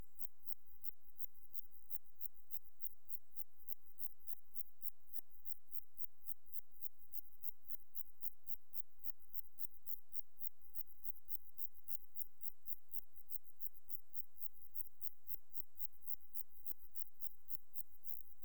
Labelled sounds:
Basque Bush-cricket (Zeuneriana abbreviata)
- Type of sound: calling song
- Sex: male
- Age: adult
- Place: (Pyrénées Atlantiques) Gan, France
- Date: 2020-08-08 10:58